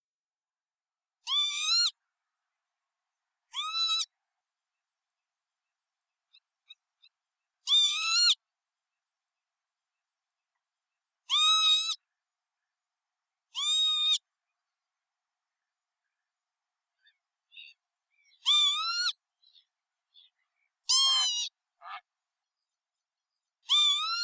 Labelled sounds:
Northern Lapwing (Vanellus vanellus)
- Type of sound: alarm call, call
- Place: Noirmoutier-en-l'Île, Vendée, Pays de la Loire, France
- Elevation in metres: 0
- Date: 2016-07-25 15:04